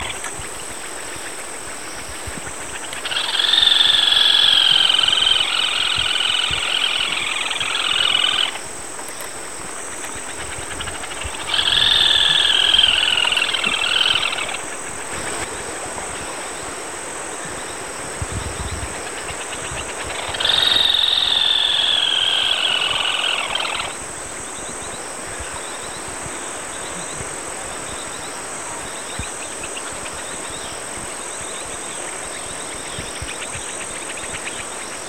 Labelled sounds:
Rufous-sided Crake (Laterallus melanophaius)
- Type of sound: song
- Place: Manu Amazonia Lodge, Cuzco, Peru
- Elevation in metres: 200
- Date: 1995-06-29 08:00
- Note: ID certainty 100%. (Archiv. tape 29 side A track 14 seq. A)